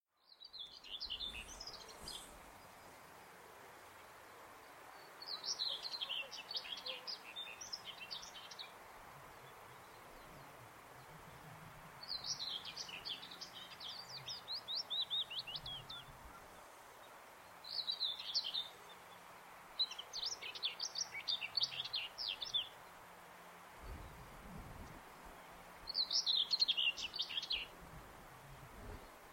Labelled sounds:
Common Whitethroat (Curruca communis)
- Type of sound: song
- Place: Druridge, Northumberland, England, United Kingdom
- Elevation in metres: 0
- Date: 2016-05-29 16:00
- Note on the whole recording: Habitat: scrub and small tree plantation near shore. Weather: cool, overcast and breezy